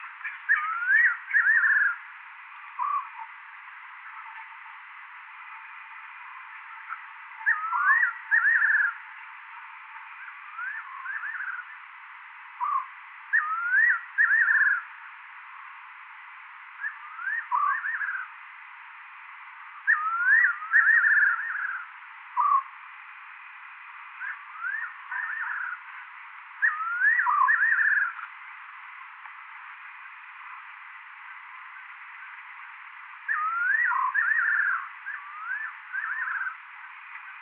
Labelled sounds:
Fiery-necked Nightjar (Caprimulgus pectoralis)
- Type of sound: song
- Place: Babati, Manyara Region, Tanzania
- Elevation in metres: 1200
- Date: 2018-06-14 06:30